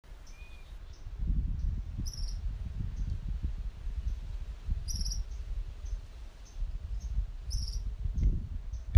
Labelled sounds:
Common Tody-Flycatcher (Todirostrum cinereum)
- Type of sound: song
- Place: University of Georgia, Costa Rica
- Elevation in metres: 1100
- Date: 2017-09-04 11:00